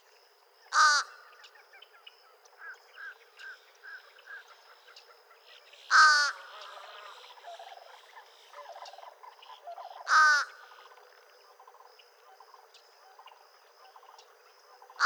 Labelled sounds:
Fish Crow (Corvus ossifragus)
- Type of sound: call